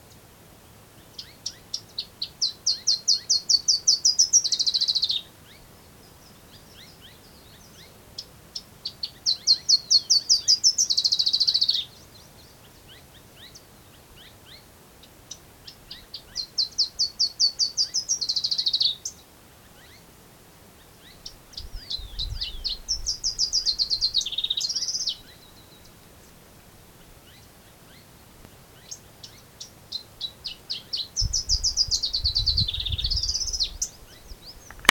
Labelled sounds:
Black-crested Warbler (Myiothlypis nigrocristata)
- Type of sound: song